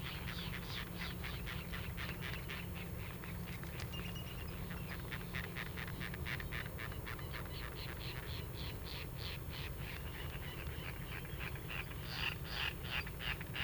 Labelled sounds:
White Tern (Gygis alba)
- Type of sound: call